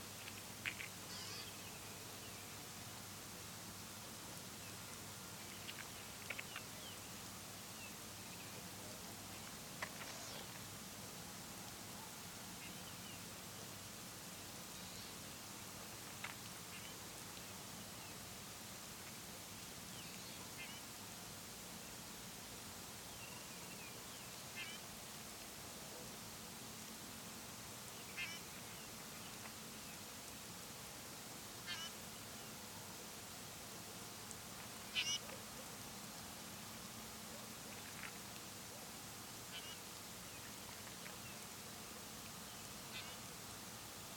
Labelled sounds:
Trumpeter Finch (Bucanetes githagineus)
- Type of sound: flight call, nocturnal flight call
- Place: Province de Boulemane, Fès-Meknès, Morocco
- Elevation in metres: 950
- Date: 2020-05-30 04:00